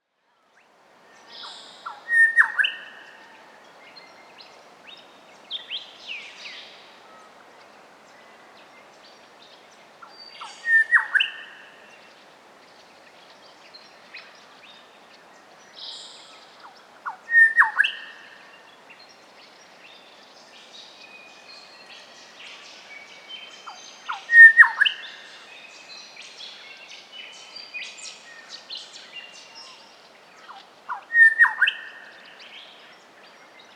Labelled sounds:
Grey Shrikethrush (Colluricincla harmonica)
- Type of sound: song
- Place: Flinders Ranges, South Australia, Australia
- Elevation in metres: 280
- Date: 2016-09-03 07:30